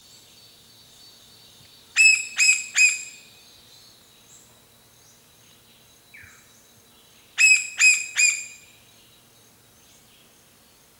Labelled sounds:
Ochre-backed Woodpecker (Celeus ochraceus)
- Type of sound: song
- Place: Crasto forest, Sergipe, Brazil
- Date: 2004-02-03 09:30
- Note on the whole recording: ID certainty 100%. (Archiv. tape 306 side A track 37 seq. A)